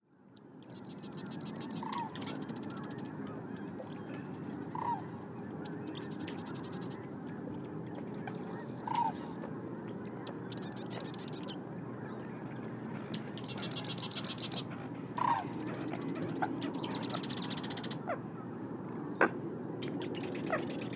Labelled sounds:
Sandhill Crane (Antigone canadensis)
- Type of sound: call, flight call
- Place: Merced National Wildlife Refuge, Merced County, California, United States
- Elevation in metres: 30
- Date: 2017-02-13 8:48
- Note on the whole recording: A few Sandhill Cranes flying over the wetlands